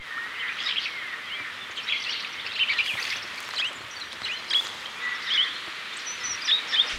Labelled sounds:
Red-rumped Parrot (Psephotus haematonotus)
- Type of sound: call, flight call
- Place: Capertee Valley, NSW, Australia
- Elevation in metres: 400
- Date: 2013-08-31 11:00